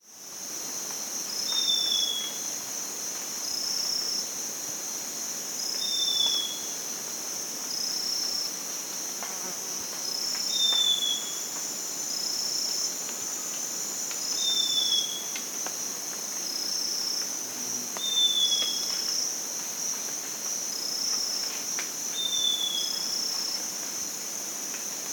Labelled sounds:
Collared Gnatwren (Microbates collaris)
- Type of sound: song
- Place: Porto Alegre camp -- Biological Dynamics of Forest Fragments Project, Brazil
- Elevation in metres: 120
- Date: 2018-07-17 08:08